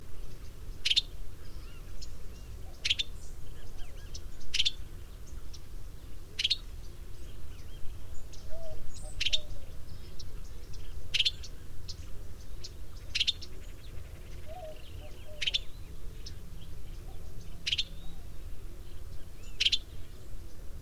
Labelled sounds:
Western Tanager (Piranga ludoviciana)
- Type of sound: call
- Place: San Pablo Etla, San Pablo Etla, Oaxaca, Mexico
- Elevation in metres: 1700
- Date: 2014-01-04 07:30